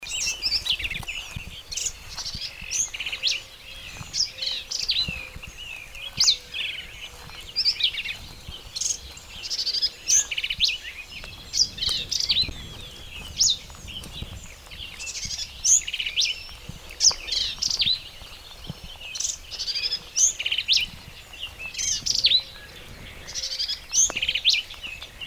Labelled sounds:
Black-capped Vireo (Vireo atricapilla)
- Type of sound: song
- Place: Kerr Wildlife Management Area, Kerr County, Texas, United States
- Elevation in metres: 650
- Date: 2013-06-28 06:30
- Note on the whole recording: Singing from the top of the canopy of a 20 meter tall tree in open woodland and dry scrub